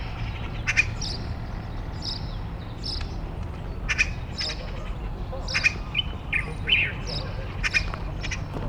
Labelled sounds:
Maghreb Magpie (Pica mauritanica)
- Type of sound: call
- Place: Inezgane, Inzegane-Ait Melloul, Souss-Massa, Morocco
- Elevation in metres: 0
- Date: 2024-03-03 08:30
- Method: in the hand